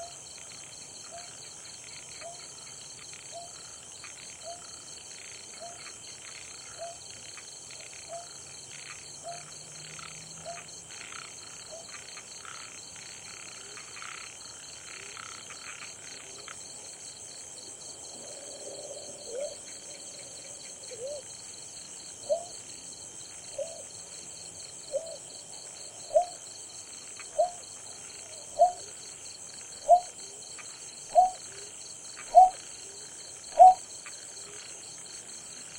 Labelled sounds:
Greater Painted-snipe (Rostratula benghalensis)
- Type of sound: song